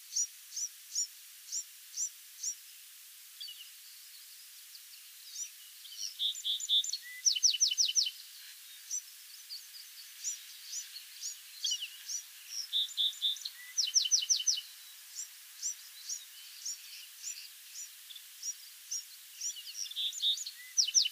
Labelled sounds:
Bewick's Wren (Thryomanes bewickii)
- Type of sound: song